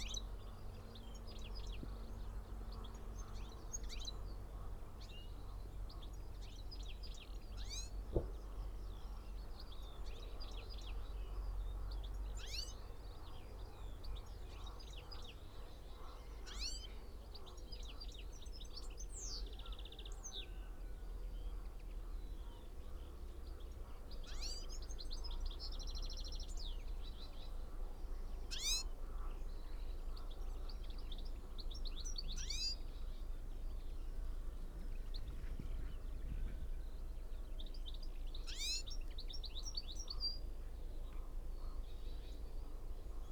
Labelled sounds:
European Goldfinch (Carduelis carduelis)
- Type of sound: call, flight call
- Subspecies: carduelis
- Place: Ryedale District, (near Weaverthorpe), North Yorkshire, England, United Kingdom
- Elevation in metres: 90
- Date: 2021-04-27 05:39